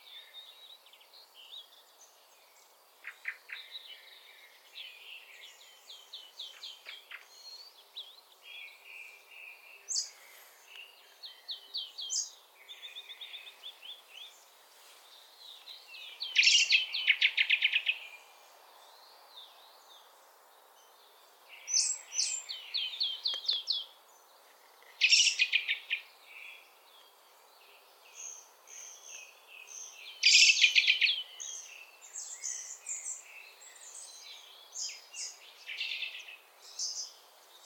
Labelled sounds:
Grey-backed Thrush (Turdus hortulorum)
- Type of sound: call
- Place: Gumi, Gyeongsangbuk-do, South Korea
- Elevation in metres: 80
- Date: 2017-04-16 06:30